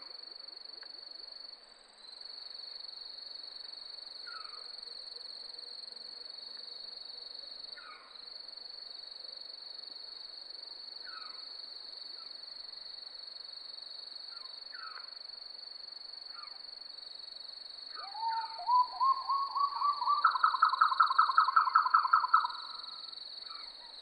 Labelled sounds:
Spotted Nightjar (Eurostopodus argus)
- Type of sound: song